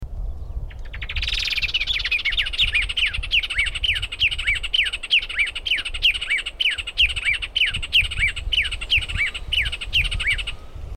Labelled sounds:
White-rumped Tanager (Cypsnagra hirundinacea)
- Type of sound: song
- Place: Três Lagoas, Mato Grosso do Sul, Brazil
- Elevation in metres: 320
- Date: 2012-08-13 06:30
- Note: FNJV 29418 - Casa da Floresta